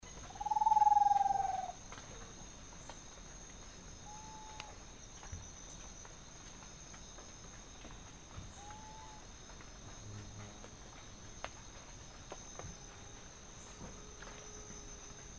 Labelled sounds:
Choco Screech Owl (Megascops centralis)
- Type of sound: call, song
- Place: Pichincha: Río Guaycuyacu, Ecuador
- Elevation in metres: 500
- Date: 2016-11-02 18:03
- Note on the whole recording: Two birds countersang, then approached each other and one of them (female?) gave two call types, then again sang like the other and both moved to previous positions. Orchard